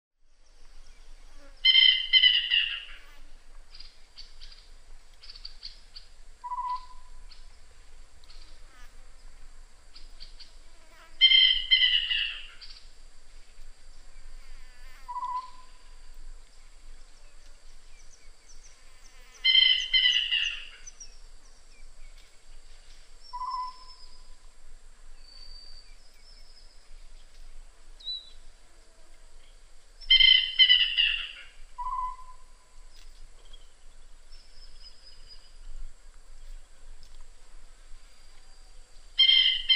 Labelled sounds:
White-throated Francolin (Campocolinus albogularis)